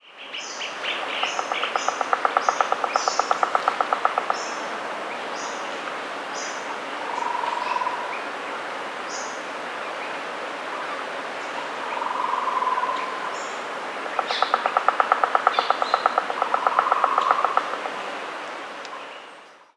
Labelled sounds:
Speckled Piculet (Picumnus innominatus)
- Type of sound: drumming
- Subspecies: malayorum
- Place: Phu Chi Dao, Wiang Kaen District, Chiang Rai, Thailand
- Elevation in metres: 1500
- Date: 2022-12-10 13:00